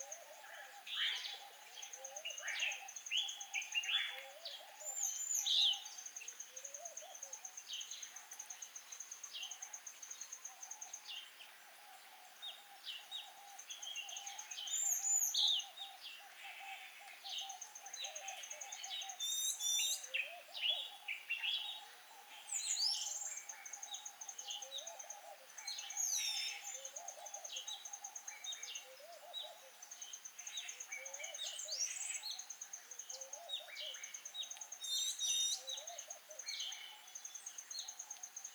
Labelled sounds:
Northern Black Flycatcher (Melaenornis edolioides)
- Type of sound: song